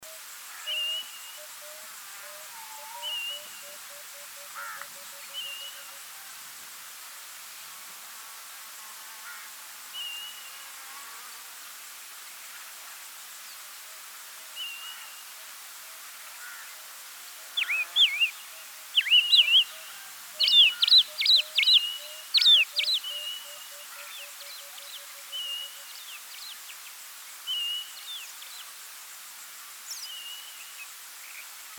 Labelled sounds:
Yellow-throated Longclaw (Macronyx croceus)
- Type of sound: call, song, song flight (second bird)
- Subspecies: tertius
- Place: northern Arabuko-Sokoke grass area, Malindi, Kilifi County (approx loc), Kenya
- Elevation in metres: 80
- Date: 2018-12-03 10:38